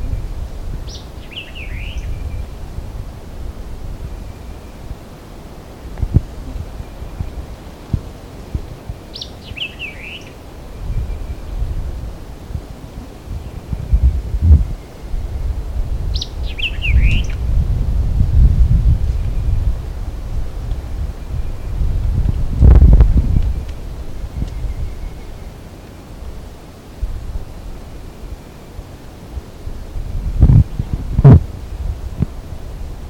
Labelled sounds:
White-eyed Vireo (Vireo griseus)
- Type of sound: song